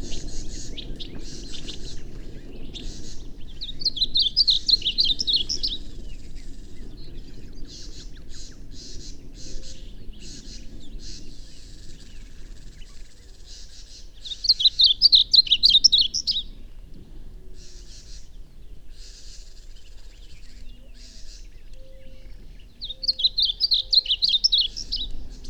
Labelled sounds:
Varied Bunting (Passerina versicolor)
- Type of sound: song